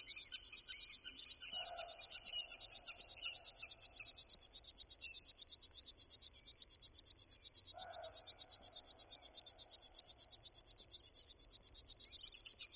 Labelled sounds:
River Warbler (Locustella fluviatilis)
- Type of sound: song